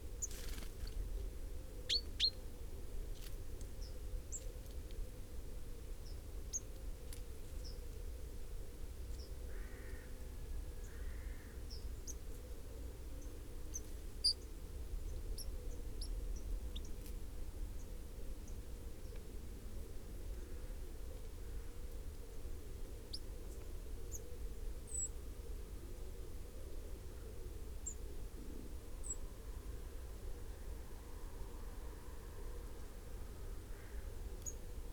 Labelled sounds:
Great Tit (Parus major)
- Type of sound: call